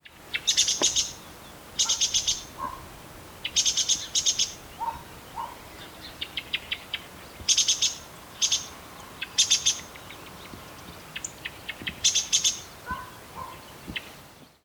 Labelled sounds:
Song Thrush (Turdus philomelos)
- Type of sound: call
- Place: Luz (near Luz (Luz de Tavira)), Tavira, Faro, Portugal
- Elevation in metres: 20
- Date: 2020-01-29 11:10